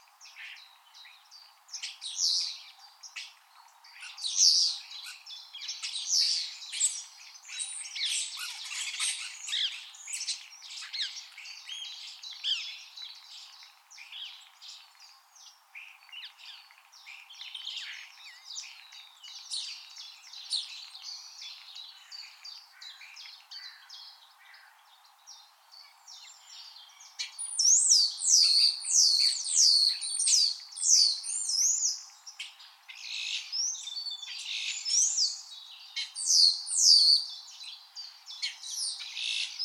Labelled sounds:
Common Starling (Sturnus vulgaris)